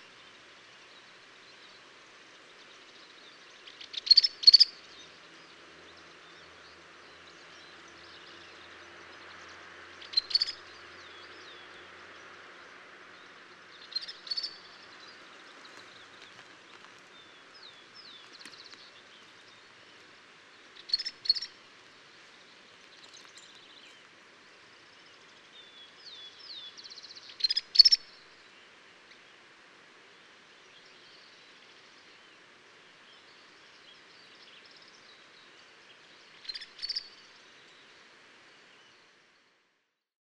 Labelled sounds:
Patagonian Forest Earthcreeper (Upucerthia saturatior)
- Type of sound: song